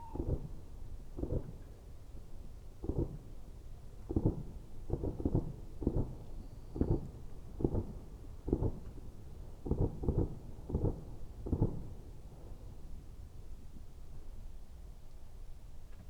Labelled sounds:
Tawny Owl (Strix aluco)
- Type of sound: call